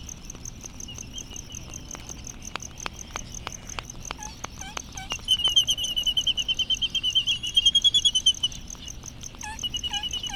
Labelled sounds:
Laysan Albatross (Phoebastria immutabilis)